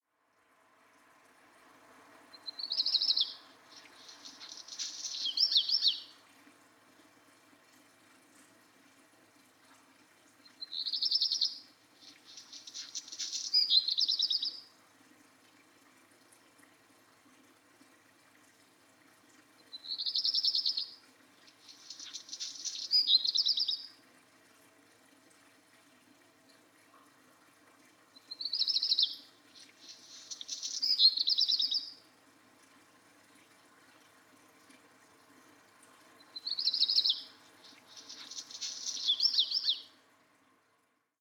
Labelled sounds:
Black Redstart (Phoenicurus ochruros)
- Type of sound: song
- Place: Auriol, Bouches-du-Rhône, Provence-Alpes-Côte d'Azur, France
- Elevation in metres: 200
- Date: 2015-04-28 05:30